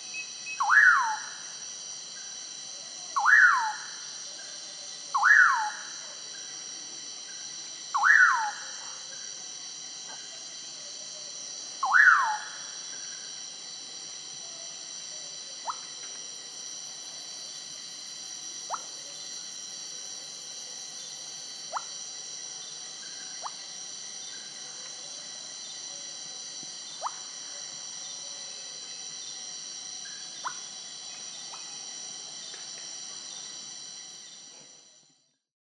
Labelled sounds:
Pauraque (Nyctidromus albicollis)